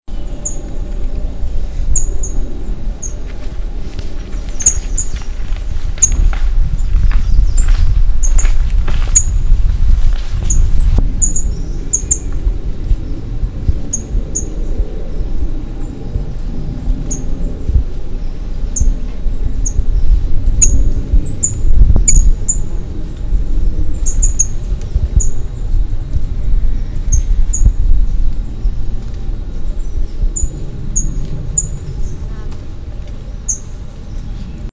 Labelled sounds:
Flame-faced Tanager (Tangara parzudakii)
- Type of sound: song
- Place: Tena, Laguna de pedro palo, Cundinamarca, Colombia
- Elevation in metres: 2000
- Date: 2011-12-19 08:00